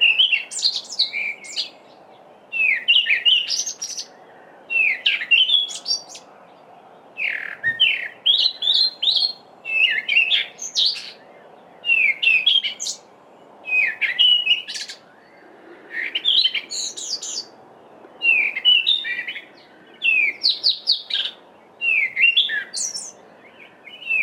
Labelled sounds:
Cape Robin-Chat (Cossypha caffra)
- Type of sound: dawn song